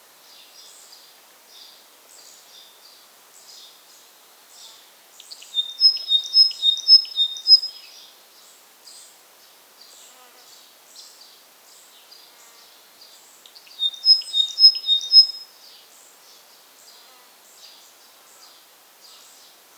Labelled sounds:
Forest Wagtail (Dendronanthus indicus)
- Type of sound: song